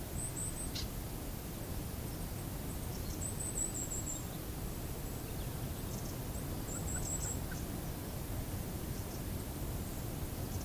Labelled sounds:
Eurasian Reed Warbler (Acrocephalus scirpaceus)
- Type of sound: call